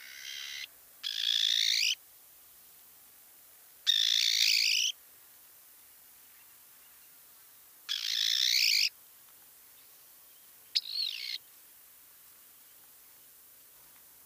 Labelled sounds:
Rock Wren (Salpinctes obsoletus)